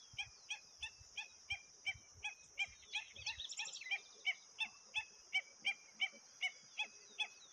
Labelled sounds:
White-backed Stilt (Himantopus melanurus)
- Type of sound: song
- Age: adult
- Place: Pueblo Liebig, Colón Department, Entre Rios, Argentina
- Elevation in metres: 0
- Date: 2022-02-13 17:00